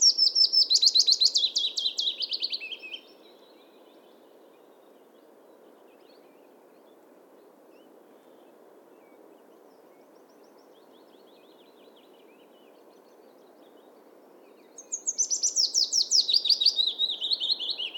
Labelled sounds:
Willow Warbler (Phylloscopus trochilus)
- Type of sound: song